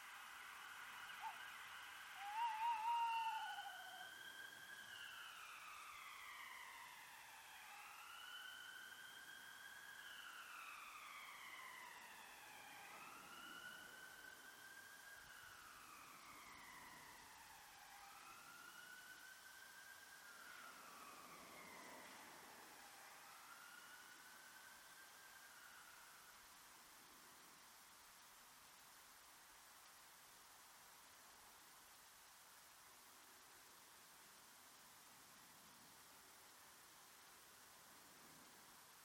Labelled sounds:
Tawny Owl (Strix aluco)
- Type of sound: song